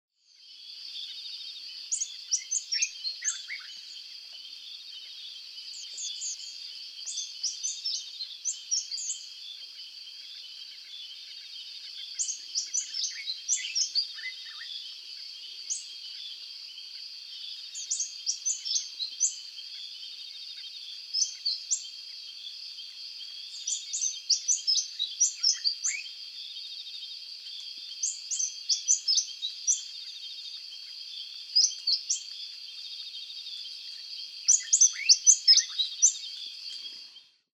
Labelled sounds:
Short-winged Cisticola (Cisticola brachypterus)